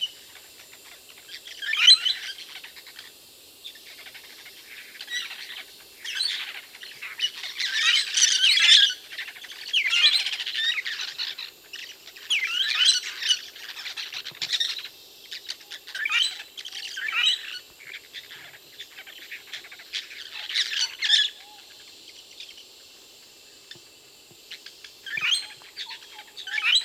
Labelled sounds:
Brown-hooded Parrot (Pyrilia haematotis)
- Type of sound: call